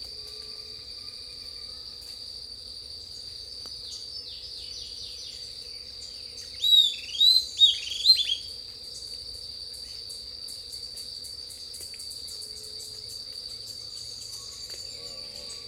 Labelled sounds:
Southern Antpipit (Corythopis delalandi)
- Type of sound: song